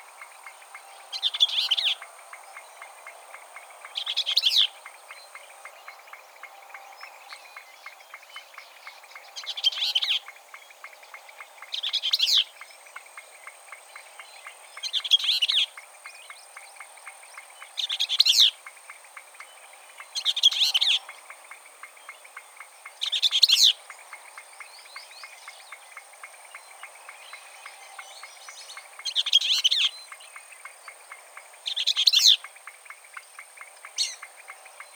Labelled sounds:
Bell's Vireo (Vireo bellii)
- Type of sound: song